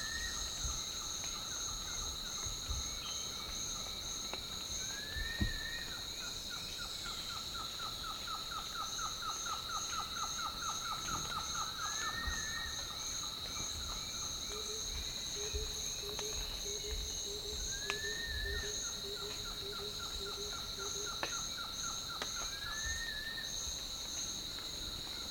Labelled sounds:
Green-backed Trogon (Trogon viridis)